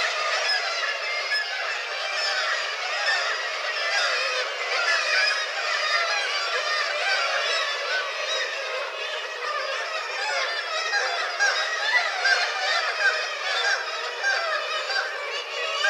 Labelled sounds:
Black-legged Kittiwake (Rissa tridactyla)